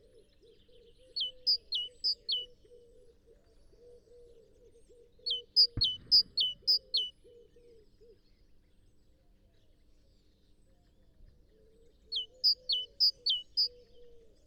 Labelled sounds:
Great Tit (Parus major)
- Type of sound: song